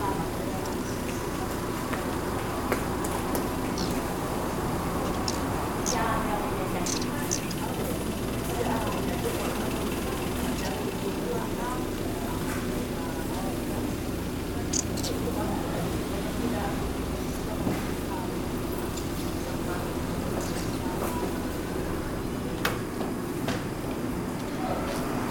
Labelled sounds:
Bornean Swiftlet (Collocalia dodgei)
- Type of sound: call